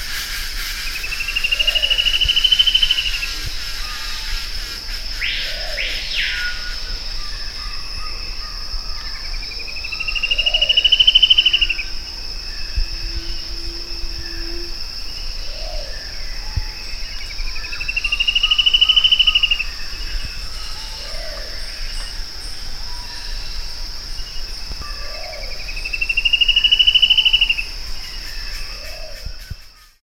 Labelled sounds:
Humaita Antbird (Myrmelastes humaythae)
- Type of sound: Song